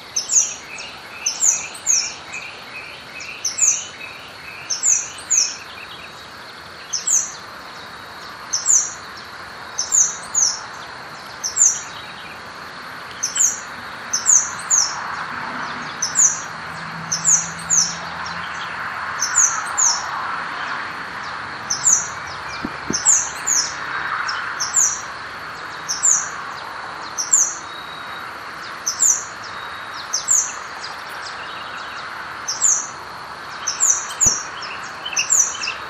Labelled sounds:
Chestnut-vented Conebill (Conirostrum speciosum)
- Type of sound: song